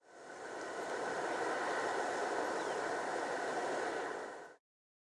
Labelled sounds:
Snow Bunting (Plectrophenax nivalis)
- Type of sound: nocturnal flight call
- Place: Landsort, Nynäshamn Municipality, Stockholms län, Sweden
- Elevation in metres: 10
- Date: 2021-10-27 02:30